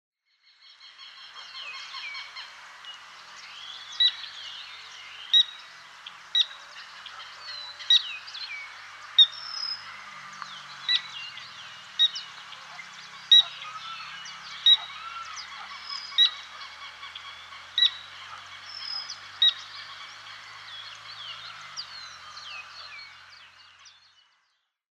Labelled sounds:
Sora (Porzana carolina)
- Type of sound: call
- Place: Guasca wetlands, Cundinamarca, Colombia
- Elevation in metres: 2700
- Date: 2021-11-27 06:30